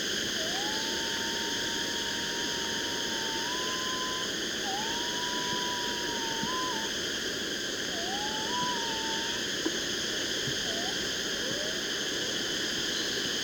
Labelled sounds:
Taiwan Green Pigeon (Treron formosae)
- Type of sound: song
- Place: Orchid Island, Taiwan
- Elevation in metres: 60
- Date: 2020-04-19 16:30